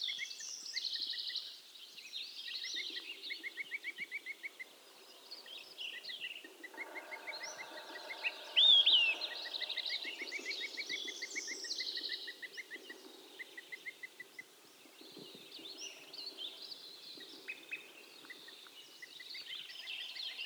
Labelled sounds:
Olive-sided Flycatcher (Contopus cooperi)